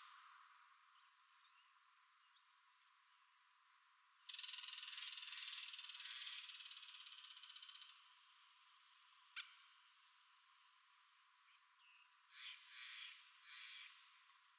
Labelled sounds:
Cooper's Hawk (Accipiter cooperii)